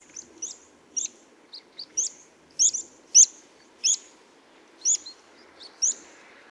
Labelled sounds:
Water Pipit (Anthus spinoletta)
- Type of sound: flight call
- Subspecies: spinoletta
- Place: Bad Tölz-Wolfratshausen (near Kochel am See), Oberbayern, Bayern, Germany
- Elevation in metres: 750
- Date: 2015-10-25